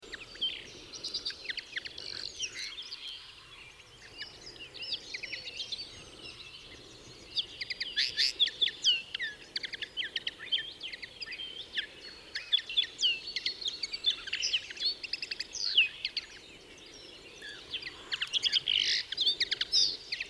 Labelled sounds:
Common Linnet (Linaria cannabina)
- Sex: male
- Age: adult
- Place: Stange, Innlandet, Norway
- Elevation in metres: 150
- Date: 2021-05-01 09:58